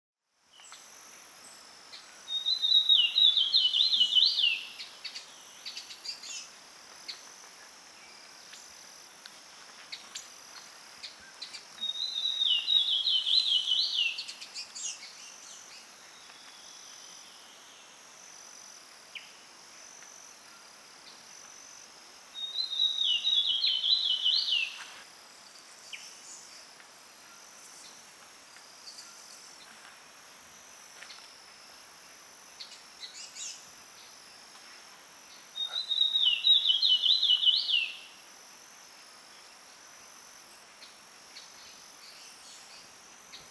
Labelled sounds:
Green-fronted White-eye (Zosterops minor)
- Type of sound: song
- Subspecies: minor
- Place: Trauna Gap, Western Highlands Province, Papua New Guinea
- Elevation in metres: 1725
- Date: 2013-11-16 09:15